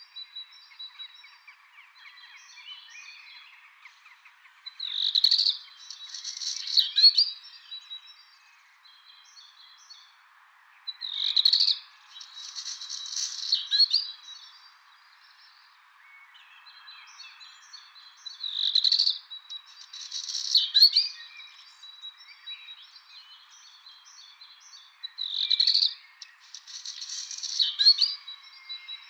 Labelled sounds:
Black Redstart (Phoenicurus ochruros)
- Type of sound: song